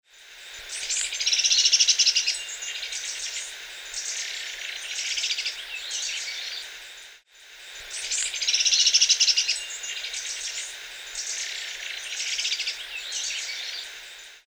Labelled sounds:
White-winged Brushfinch (Atlapetes leucopterus)
- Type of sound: duet
- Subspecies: leucopterus
- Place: Imbabura: Hda La Florida, Ecuador
- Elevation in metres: 1950